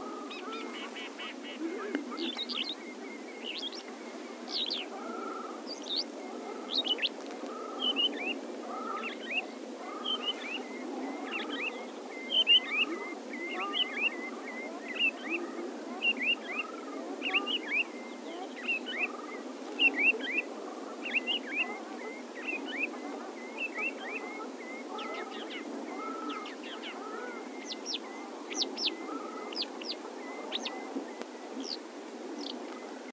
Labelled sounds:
Tibetan Lark (Melanocorypha maxima)
- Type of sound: song